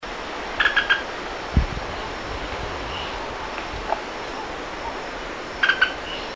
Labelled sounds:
Flammulated Bamboo Tyrant (Hemitriccus flammulatus)
- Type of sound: call
- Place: Brazil Rio Purus, state of Acre, Brazil
- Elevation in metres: 100
- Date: 2007-08-30 09:00